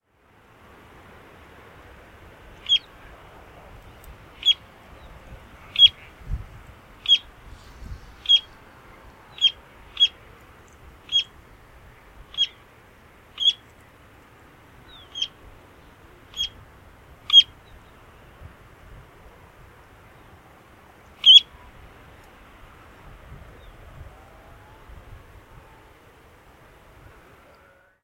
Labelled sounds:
Semipalmated Plover (Charadrius semipalmatus)
- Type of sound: Call
- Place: St. Paul Island, Alaska, United States
- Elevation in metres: 2
- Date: 2012-08-10 21:11
- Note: Calling from the ground